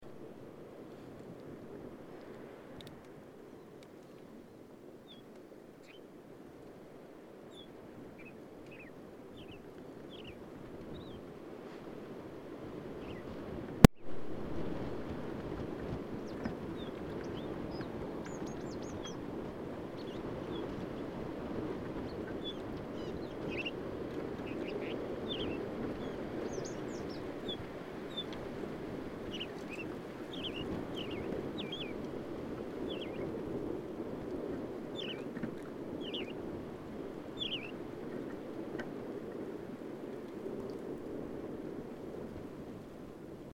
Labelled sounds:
Black-crowned Sparrow-Lark (Eremopterix nigriceps)
- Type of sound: song
- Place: Al Madinah Province, Saudi Arabia
- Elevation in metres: 90
- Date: 2018-11-13 14:00